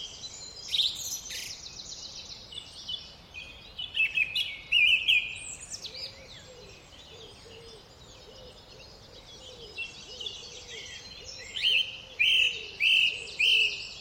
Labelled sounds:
Song Thrush (Turdus philomelos)
- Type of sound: song